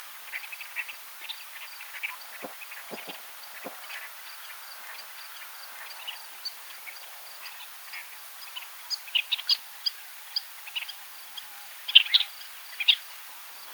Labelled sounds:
Chestnut-bellied Sandgrouse (Pterocles exustus)
- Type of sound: flight call
- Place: Upper Baddibu, North Bank Division, Gambia
- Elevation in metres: 0
- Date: 2020-02-12 09:49
- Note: several flocks flying in to drink here... in totaal a few hundred